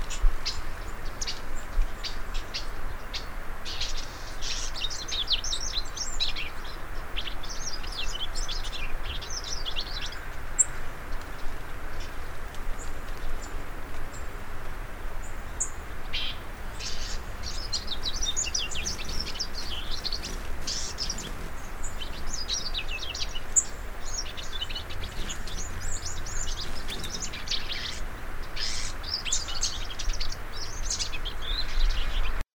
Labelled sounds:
Bewick's Wren (Thryomanes bewickii)